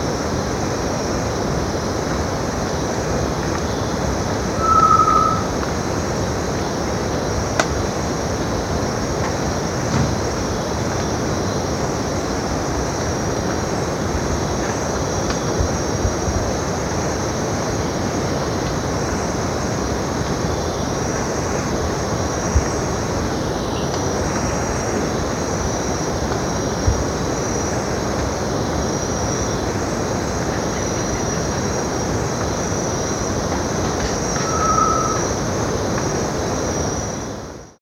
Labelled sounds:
Grey Tinamou (Tinamus tao)
- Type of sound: female song